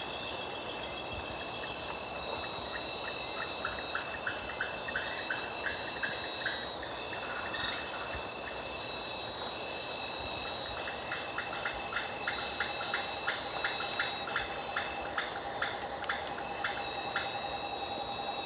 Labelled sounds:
Black-capped Screech Owl (Megascops atricapilla)
- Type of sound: song